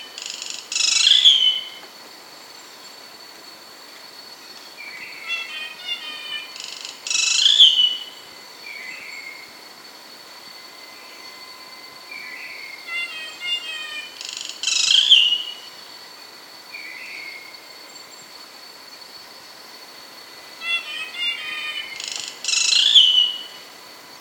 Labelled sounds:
Balicassiao (Dicrurus balicassius)